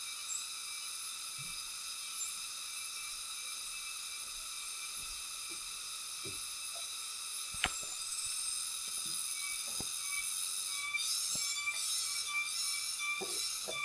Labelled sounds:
Pygmy Swiftlet (Collocalia troglodytes)
- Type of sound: call